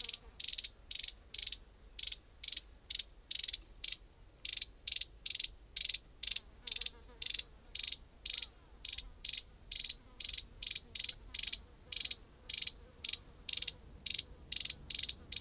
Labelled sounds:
Long-billed Crombec (Sylvietta rufescens)
- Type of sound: call